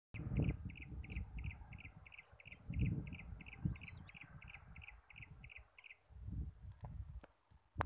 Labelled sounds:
Yellow-breasted Apalis (Apalis flavida)
- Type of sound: song
- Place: kwakilusu, oloitoktok, Kenya
- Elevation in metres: 1400
- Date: 2018-09-25 18:10
- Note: Habitat:acacia scrub